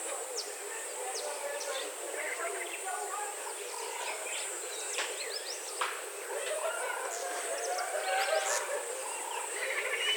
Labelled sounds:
Silverbird (Empidornis semipartitus)
- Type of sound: song